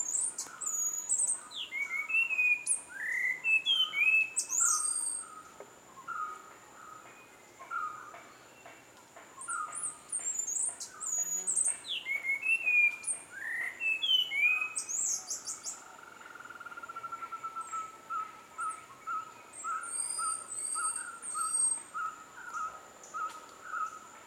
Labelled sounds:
Spot-winged Thrush (Geokichla spiloptera)
- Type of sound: song, subsong
- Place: Sinharaja Rainforest, Sri Lanka
- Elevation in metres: 460
- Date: 2020-03-10 12:00